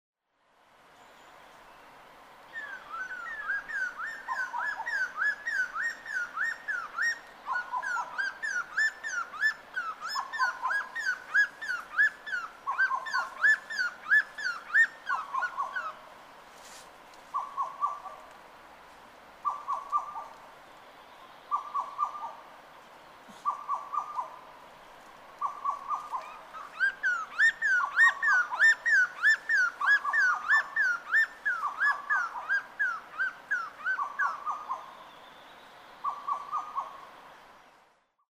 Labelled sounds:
Brown Mesite (Mesitornis unicolor)
- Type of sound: song
- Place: Ranomafana National Park, Fianarantsoa, Madagascar
- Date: 2012-10-22 07:00